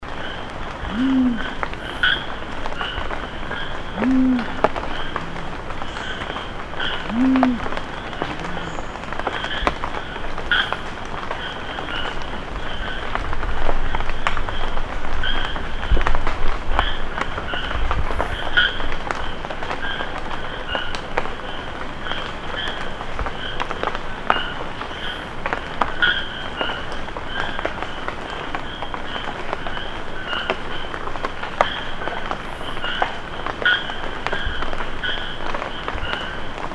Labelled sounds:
Metallic Pigeon (Columba vitiensis)
- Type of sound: song
- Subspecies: halmaheira
- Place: Chupukama Ridge Guadalcanal 1470m, Solomon Islands
- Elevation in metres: 1480
- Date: 2015-09-14 16:58